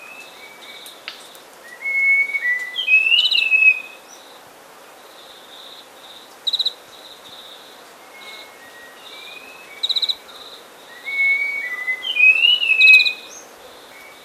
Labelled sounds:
Spot-winged Thrush (Geokichla spiloptera)
- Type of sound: song
- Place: Hakgala Botanical Gardens, Sri Lanka
- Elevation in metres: 1850
- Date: 2007-03-14 10:30
- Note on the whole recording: Two birds duetting along forest trail on evergreen forest slope above the gardens at 1850m